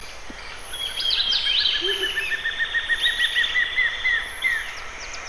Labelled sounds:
Greyish Mourner (Rhytipterna simplex)
- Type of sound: call
- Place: Lower Rio Caura area, Bolivar, Venezuela
- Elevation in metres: 50
- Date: 1997-03-24 07:30
- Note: ID certainty 100%. (Archiv. tape 56 side B track 28 seq. B)